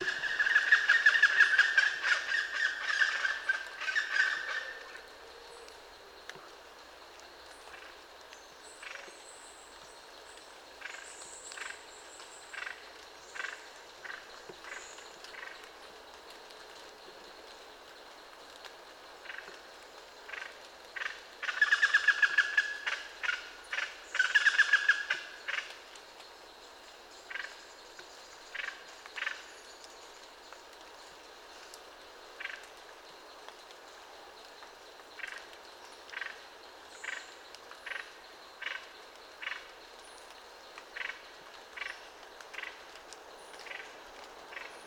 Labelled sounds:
Plain Chachalaca (Ortalis vetula)
- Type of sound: call, song
- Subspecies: mccalli
- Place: Xalapa-Enríquez, Xalapa, Veracruz, Mexico
- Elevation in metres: 1400
- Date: 2021-01-16 07:00
- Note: wiltronics mono amplified TAscam Dr05